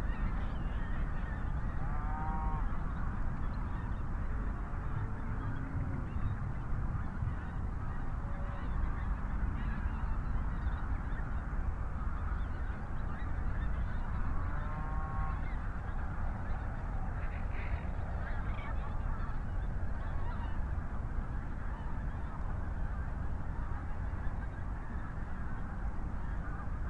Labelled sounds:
Pink-footed Goose (Anser brachyrhynchus)